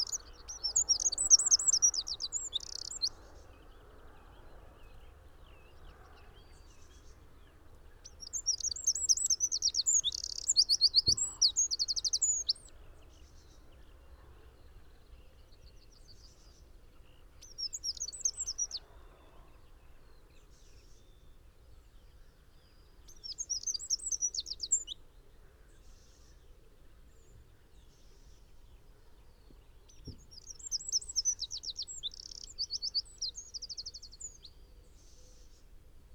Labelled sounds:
Eurasian Wren (Troglodytes troglodytes)
- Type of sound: song